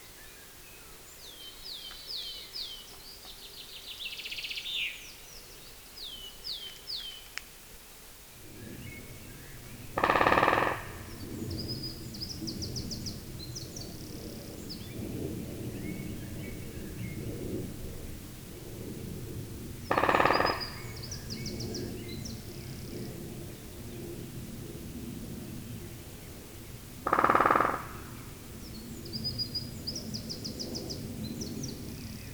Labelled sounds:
Great Spotted Woodpecker (Dendrocopos major)
- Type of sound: drumming